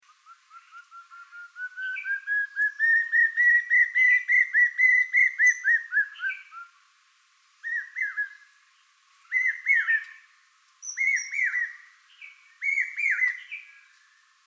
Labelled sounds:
Common Hawk-Cuckoo (Hierococcyx varius)
- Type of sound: call, song
- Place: Aldona, North Goa, Goa, India
- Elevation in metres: 0
- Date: 2012-07-29 09:11